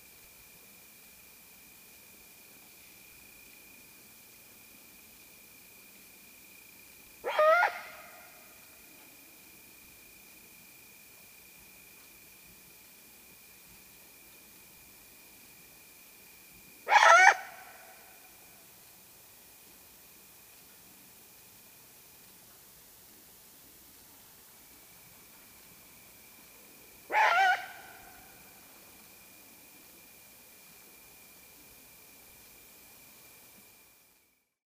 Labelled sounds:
Great Horned Owl (Bubo virginianus)